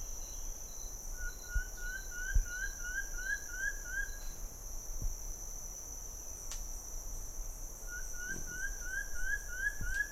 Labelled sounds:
Fulvous Antshrike (Frederickena fulva)
- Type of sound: song